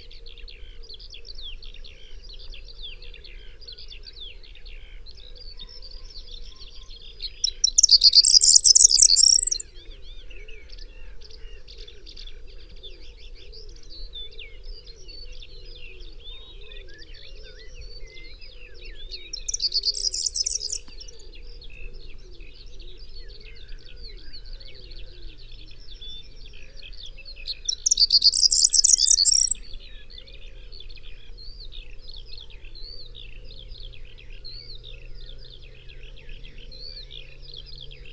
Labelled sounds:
Corn Bunting (Emberiza calandra)
- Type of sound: song